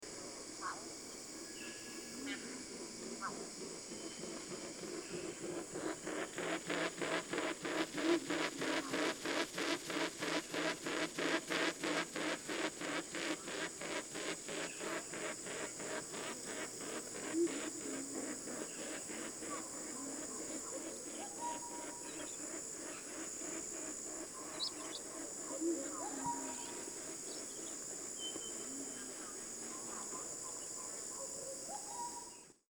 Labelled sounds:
Blyth's Hornbill (Rhyticeros plicatus)
- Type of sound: wingbeats
- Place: Waigeo, Raja Ampat Islands, West Papua, Indonesia
- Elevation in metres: 750
- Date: 2014-12-27 17:47